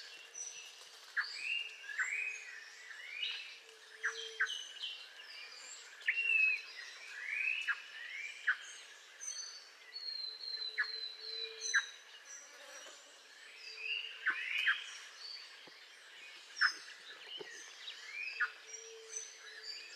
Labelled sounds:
Rufous-backed Thrush (Turdus rufopalliatus)